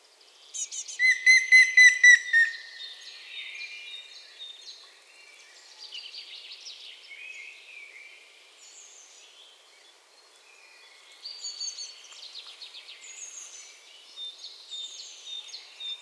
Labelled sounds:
Grey-headed Woodpecker (Picus canus)
- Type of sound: song
- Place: Włodawa (near Żłobek), włodawski, lubelskie, Poland
- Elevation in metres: 160
- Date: 2019-03-21 09:00